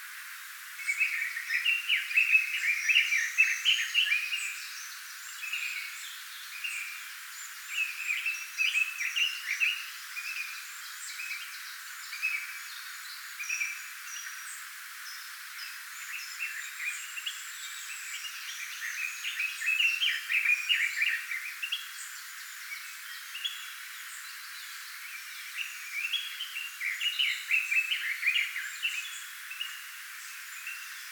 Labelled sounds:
Booted Eagle (Hieraaetus pennatus)
- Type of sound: call, flight call
- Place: Laroin, Pyrénées-Atlantiques, Nouvelle-Aquitaine, France
- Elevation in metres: 180
- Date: 2018-04-18 11:00